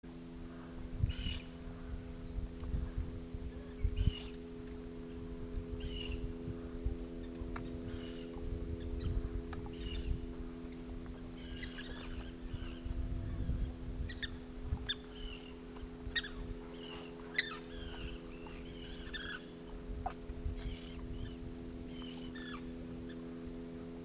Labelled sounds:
Common Tern (Sterna hirundo)
- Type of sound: begging call, call
- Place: Vorotynsky District, Nizhny Novgorod Oblast, Russian Federation
- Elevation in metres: 60
- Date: 2020-08-03 06:00